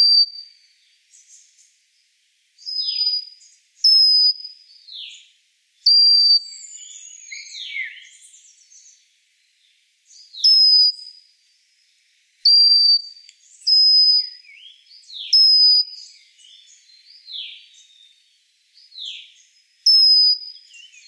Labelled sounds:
Pygmy Cupwing (Pnoepyga pusilla)
- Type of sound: call